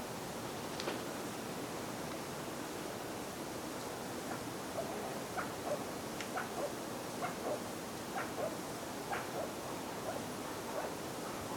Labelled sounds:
Tawny-browed Owl (Pulsatrix koeniswaldiana)